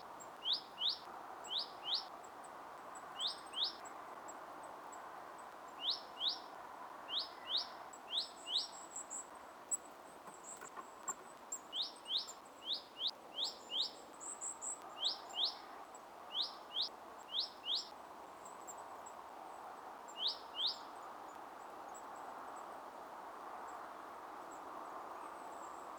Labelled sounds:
Great Tit (Parus major)